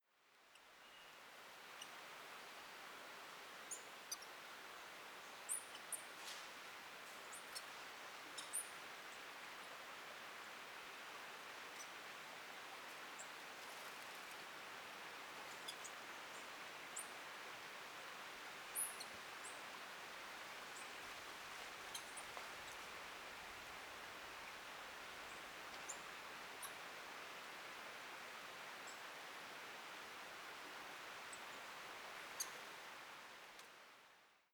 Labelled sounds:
Common Bush Tanager (Chlorospingus flavopectus)
- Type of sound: call
- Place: Monteverde, Provincia de Puntarenas, Costa Rica
- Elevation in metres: 1500
- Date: 2017-11-17 14:30